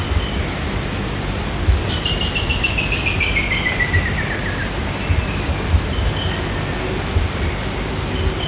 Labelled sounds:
Elegant Woodcreeper (Xiphorhynchus elegans)
- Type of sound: song
- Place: Cocha Cashu Biological Station, Manu National Park, Peru
- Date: 2001-02-18
- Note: one burst recorded. Habitat: Evergreen lowland forest, Flood plain forest. Ref: CC3A300